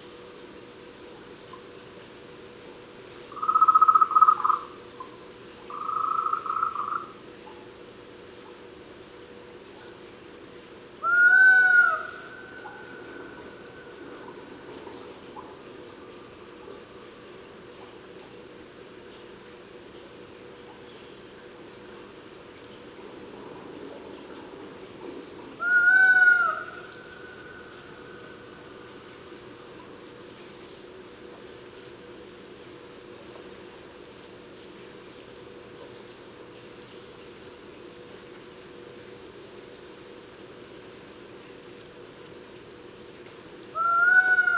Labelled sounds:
Brown Wood Owl (Strix leptogrammica)
- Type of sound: song